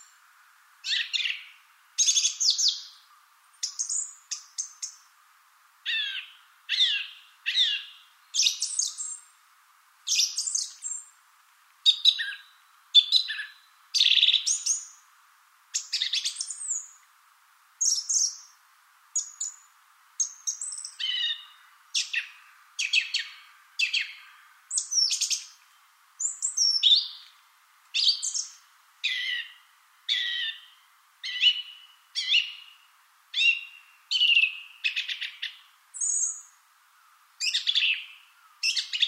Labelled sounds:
Song Thrush (Turdus philomelos)
- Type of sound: song